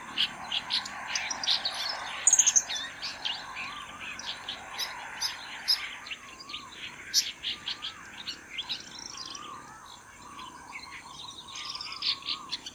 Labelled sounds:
Chestnut-tailed Starling (Sturnia malabarica)